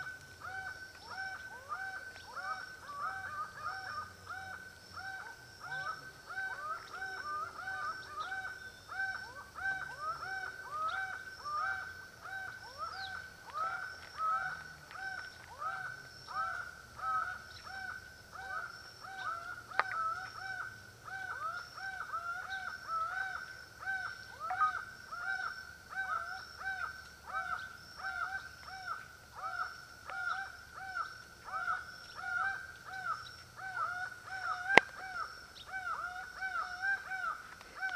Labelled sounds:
Laughing Falcon (Herpetotheres cachinnans)
- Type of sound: song